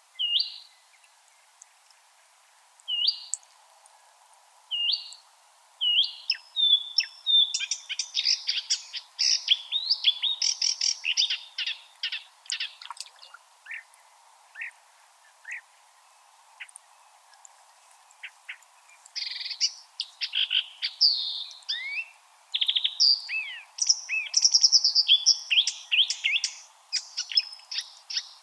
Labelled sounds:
Marsh Warbler (Acrocephalus palustris)
- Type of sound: song